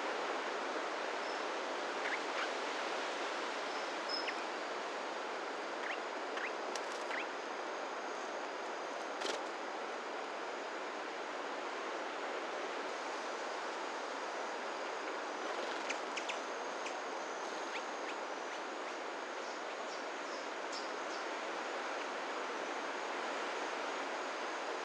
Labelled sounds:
Tooth-billed Tanager (Piranga lutea)
- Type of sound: call